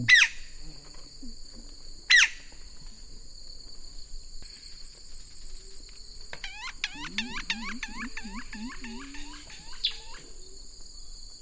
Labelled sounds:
White-bellied Woodpecker (Dryocopus javensis)
- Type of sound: call
- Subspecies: parvus
- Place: Linggi, Simeulue, Indonesia
- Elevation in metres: 50
- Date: 2019-07-12 08:00